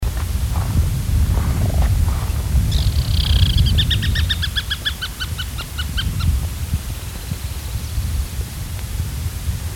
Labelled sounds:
Common Miner (Geositta cunicularia)
- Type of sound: call
- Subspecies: titicacae
- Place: Jujuy: Laguna Rontuyoc 7.6 km N Abra Pampa, Argentina
- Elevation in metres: 3490
- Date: 2019-02-02 09:30
- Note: From one of two birds in chase